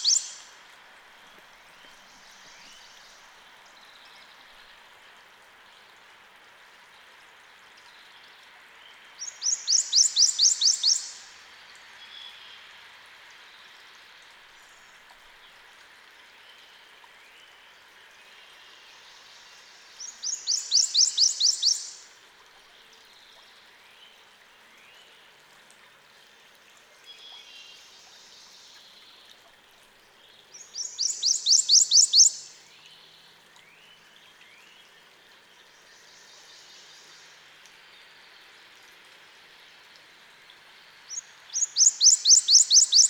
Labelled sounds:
Prothonotary Warbler (Protonotaria citrea)